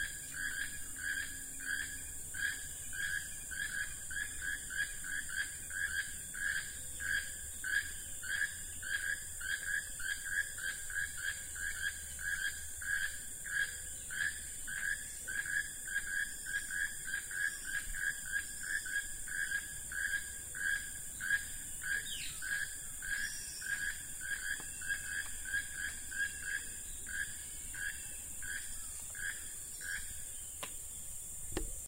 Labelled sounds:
Keel-billed Toucan (Ramphastos sulfuratus)
- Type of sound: call